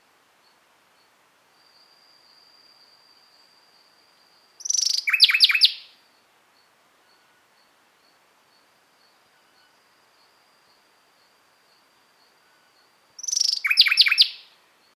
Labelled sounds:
Bay Wren (Cantorchilus nigricapillus)
- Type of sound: song